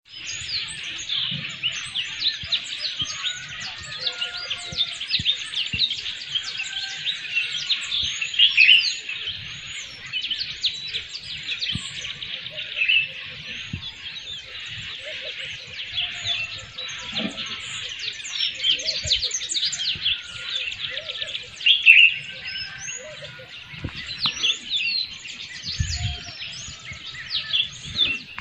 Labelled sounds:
Southern Citril (Crithagra hyposticta)
- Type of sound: song
- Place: Mandegee farm, oloitoktok, Kenya
- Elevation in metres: 1500
- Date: 2021-01-01 15:01